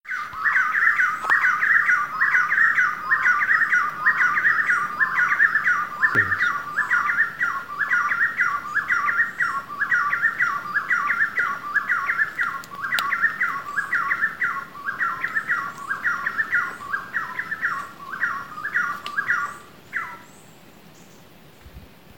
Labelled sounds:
Chestnut Wood Quail (Odontophorus hyperythrus)
- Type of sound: call, song
- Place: San Sebastián de La Castellana, municipio El Retiro, departamento de Antioquia, Colombia
- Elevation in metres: 2800
- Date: 2018-03-27 07:50